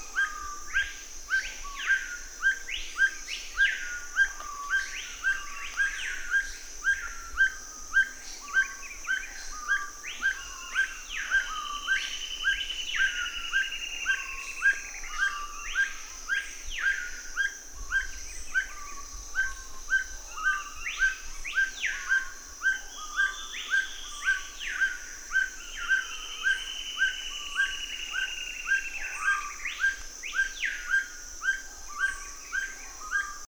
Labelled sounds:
Black Bushbird (Neoctantes niger)
- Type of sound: song